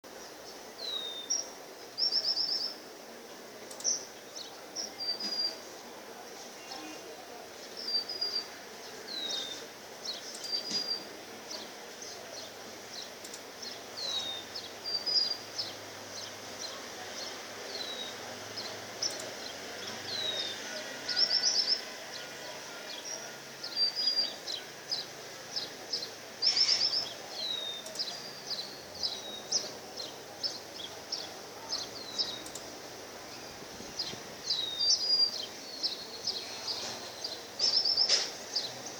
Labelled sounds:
Scrub Euphonia (Euphonia affinis)
- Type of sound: call, song
- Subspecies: affinis
- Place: Santa Rita de Copán, Honduras
- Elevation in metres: 650
- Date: 2014-11-02 13:00
- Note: A male singing while perching on the uppermost branch of a tree. A female was nearby and can be heard vocalizing in the background. The weather was cloudy and light rain